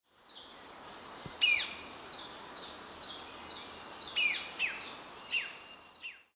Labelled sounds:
Grey-throated Barbet (Gymnobucco bonapartei)
- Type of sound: call
- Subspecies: cinereiceps
- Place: Kericho Tea Estates, Kenya
- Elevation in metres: 2000
- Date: 2020-03-10 11:00